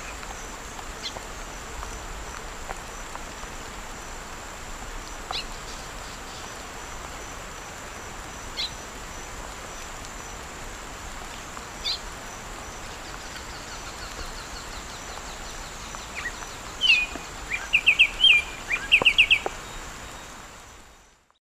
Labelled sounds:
Black-striped Sparrow (Arremonops conirostris)
- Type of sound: song